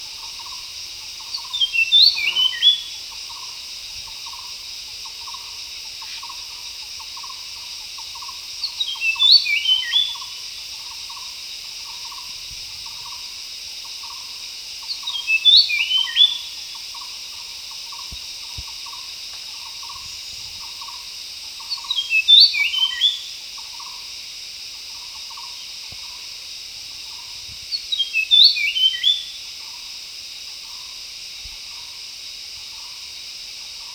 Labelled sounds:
Mountain Fulvetta (Alcippe peracensis)
- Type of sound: song
- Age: adult
- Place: Twin Peak, Fraser's Hill, Pahang, Malaysia
- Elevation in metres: 1400
- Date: 2019-06-11 11:55